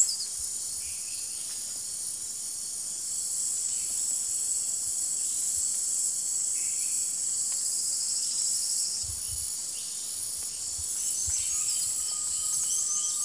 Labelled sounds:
Straight-billed Hermit (Phaethornis bourcieri)
- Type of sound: song